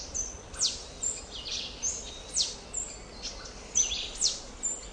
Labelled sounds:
Grey-throated Warbling Finch (Microspingus cabanisi)
- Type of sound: song
- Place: Garruchos, Santo Tomé, Corrientes, Argentina
- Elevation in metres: 70
- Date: 1984-10-14 10:00